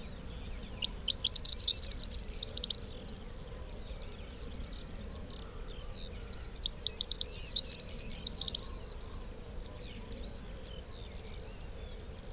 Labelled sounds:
Corn Bunting (Emberiza calandra)